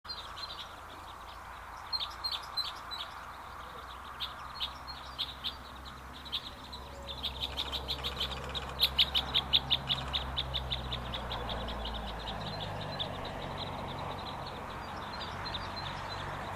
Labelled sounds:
Red Crossbill (Loxia curvirostra)
- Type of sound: alarm call, call, flight call, song
- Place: refugio de la serpiente, estepa, Sevilla, Andalucía, Spain
- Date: 2015-01-10